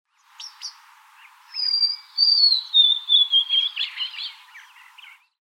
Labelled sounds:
White-throated Sparrow (Zonotrichia albicollis)
- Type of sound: Call, Subsong
- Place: Valentine Road, Skagit County, WA, United States
- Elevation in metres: 4
- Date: 2009-04-19 11:50